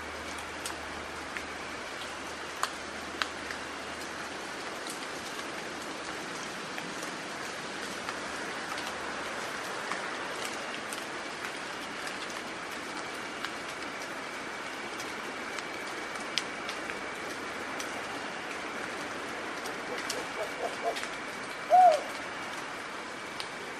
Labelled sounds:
Rufous-banded Owl (Strix albitarsis)
- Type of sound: song